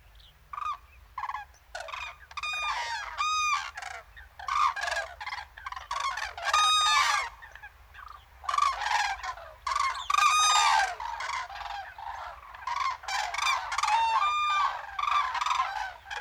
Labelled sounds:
Common Crane (Grus grus)
- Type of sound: flight call